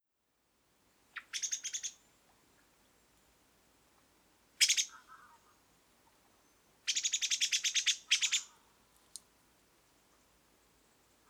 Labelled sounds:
Song Thrush (Turdus philomelos)
- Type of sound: call
- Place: Sönnerstgrundet, Umeå, Västerbottens län, Sweden
- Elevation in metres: 0
- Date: 2021-08-30 04:00